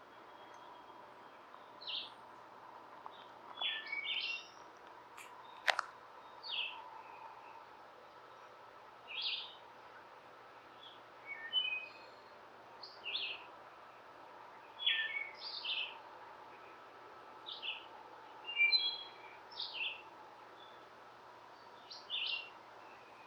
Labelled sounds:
Wood Thrush (Hylocichla mustelina)
- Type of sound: song